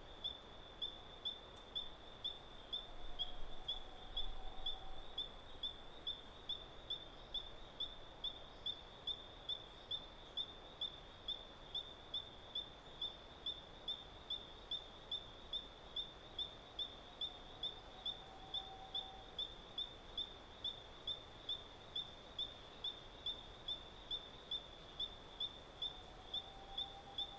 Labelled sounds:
Moustached Antpitta (Grallaria alleni)
- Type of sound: song